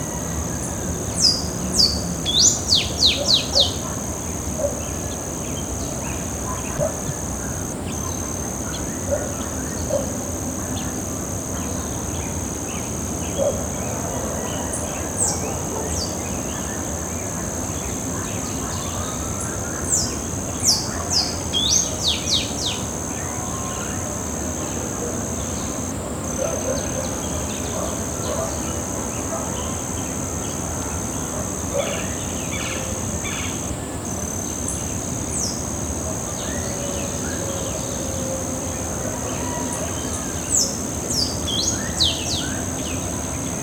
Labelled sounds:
Rusty-crowned Ground Sparrow (Melozone kieneri)
- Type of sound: song
- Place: Parque Estatal Cerro Punhuato, Mexico
- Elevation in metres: 2200
- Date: 2012-06-22 08:30